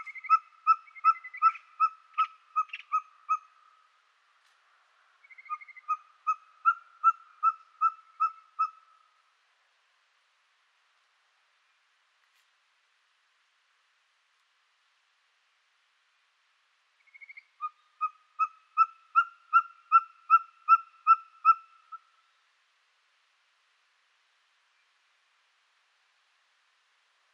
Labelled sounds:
Ferruginous Pygmy Owl (Glaucidium brasilianum)